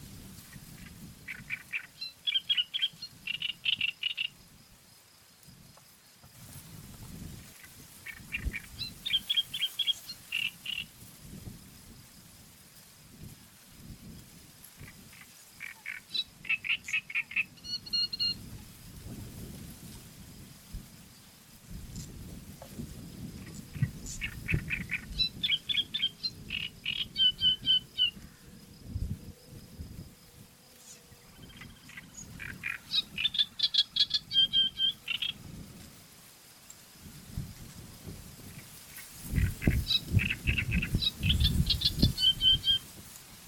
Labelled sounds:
Great Reed Warbler (Acrocephalus arundinaceus)
- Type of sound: song
- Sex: male
- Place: Versailleux, Ain, Auvergne-Rhône-Alpes, France
- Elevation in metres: 280
- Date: 2021-05-08 14:30